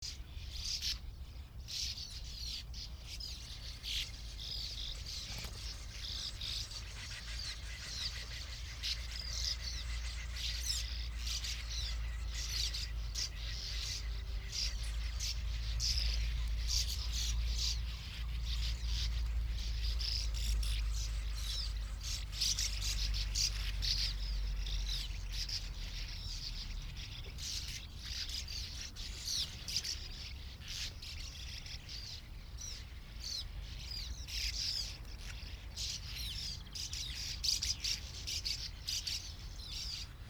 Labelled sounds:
Sand Martin (Riparia riparia)
- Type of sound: flight call
- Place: Plougrescant, Cotes-d'Armor, Brittany, France
- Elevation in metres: 10
- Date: 2010-07-02 17:00